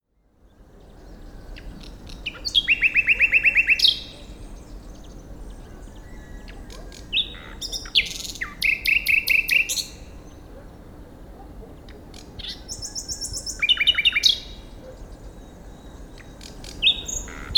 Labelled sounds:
Common Nightingale (Luscinia megarhynchos)
- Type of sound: song
- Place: Sa Cabaneta, Illes Balears, Spain
- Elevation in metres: 90
- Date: 2020-05-02 09:00